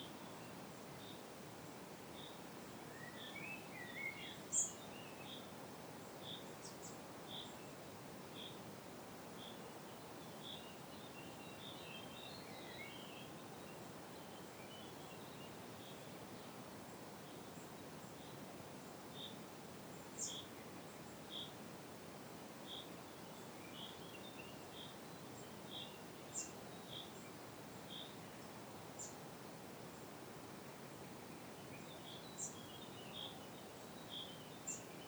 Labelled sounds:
Spotted Flycatcher (Muscicapa striata)